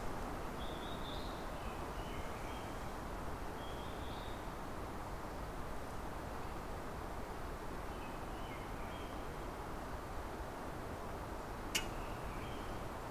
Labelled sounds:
Blakiston's Fish Owl (Bubo blakistoni)
- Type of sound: song